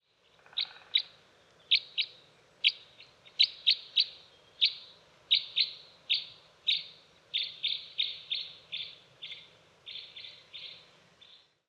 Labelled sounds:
Red Crossbill (Loxia curvirostra)
- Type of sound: flight call
- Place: Bäcksjön, Umeå, Västerbottens län, Sweden
- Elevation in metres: 70
- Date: 2024-03-08 08:00
- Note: SNR 55dB (ISO/ITU). Call type N4/C